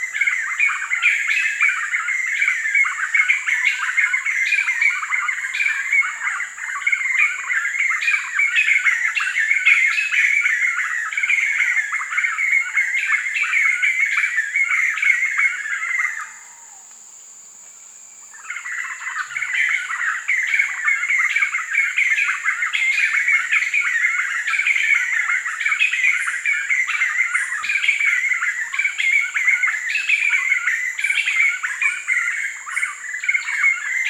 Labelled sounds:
Black-fronted Nunbird (Monasa nigrifrons)